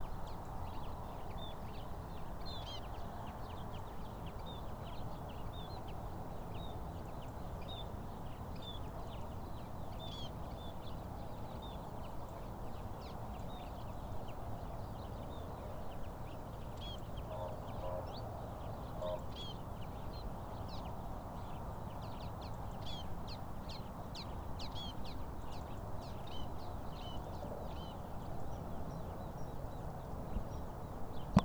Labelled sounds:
Scaly-breasted Munia (Lonchura punctulata)
- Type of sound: call
- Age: adult
- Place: Moinho da Ordem, Portugal
- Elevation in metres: 0
- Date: 2022-12-02 09:11